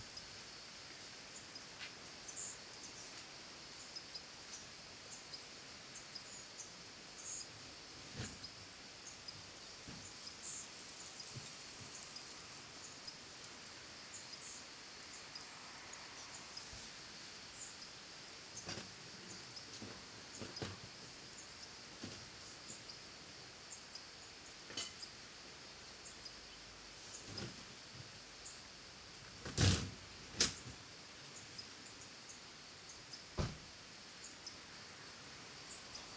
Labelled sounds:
Mediterranean Flycatcher (Muscicapa tyrrhenica)
- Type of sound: call